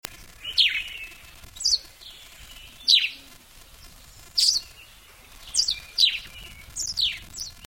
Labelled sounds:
Great Sparrow (Passer motitensis)
- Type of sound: call
- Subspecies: benguellensis
- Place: Erongo, Namibia
- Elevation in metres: 1200
- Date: 2009-11-14 08:15